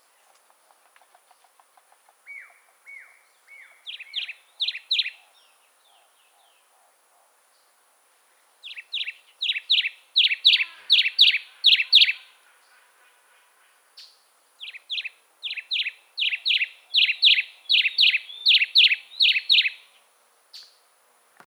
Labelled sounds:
Evergreen Forest Warbler (Bradypterus lopezi)
- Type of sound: song